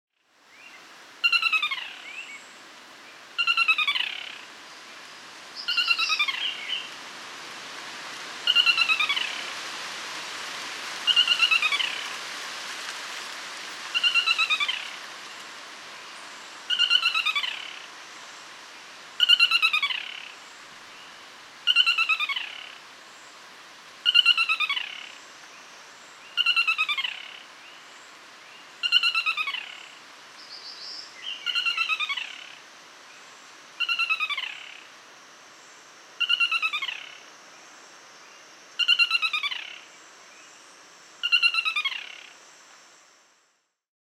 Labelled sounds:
Buff-throated Foliage-gleaner (Automolus ochrolaemus)
- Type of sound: song
- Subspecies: pallidigularis
- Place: Ibe Igar trail, Nusagandi, Panama
- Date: 2015-02-22 6:00